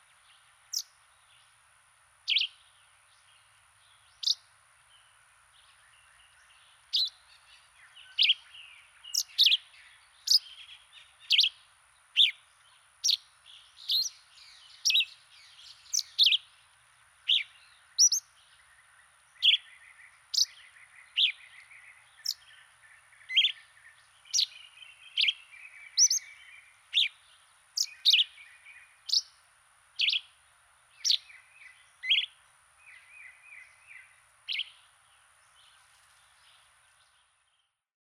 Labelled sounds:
Yellow-green Vireo (Vireo flavoviridis)
- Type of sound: song